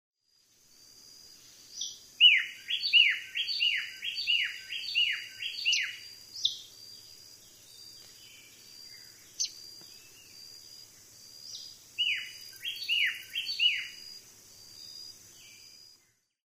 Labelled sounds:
Buff-breasted Wren (Cantorchilus leucotis)
- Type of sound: song
- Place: Matraca trail, Inirida, Guainia, Colombia
- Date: 2021-11-21 05:30